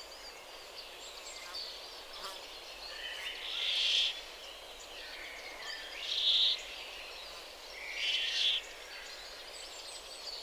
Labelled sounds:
Brambling (Fringilla montifringilla)
- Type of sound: song